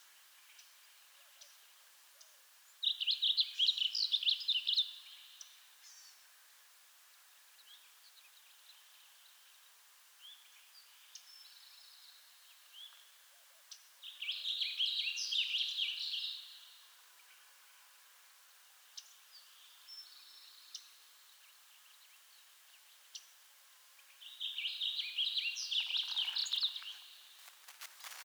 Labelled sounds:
Blue Grosbeak (Passerina caerulea)
- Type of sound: song